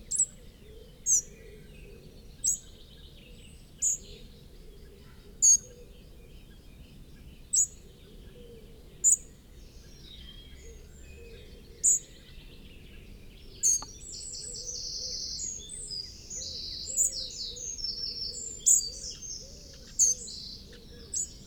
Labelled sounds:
Spotted Flycatcher (Muscicapa striata)